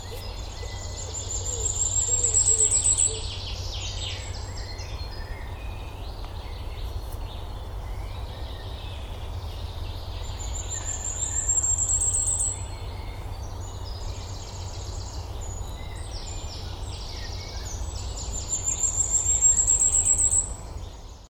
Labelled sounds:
Common Firecrest (Regulus ignicapilla)
- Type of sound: song